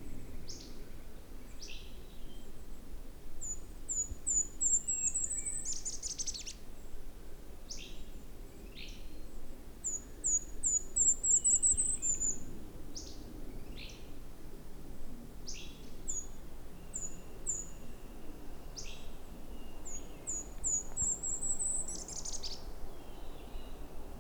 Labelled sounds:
Golden-crowned Kinglet (Regulus satrapa)
- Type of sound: song